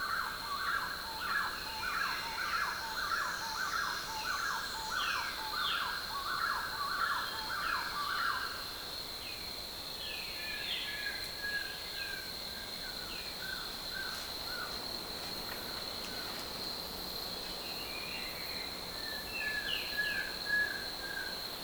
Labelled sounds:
Chestnut Wood Quail (Odontophorus hyperythrus)
- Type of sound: song